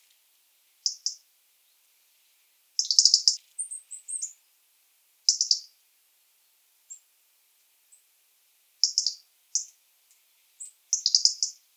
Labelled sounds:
European Robin (Erithacus rubecula)
- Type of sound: call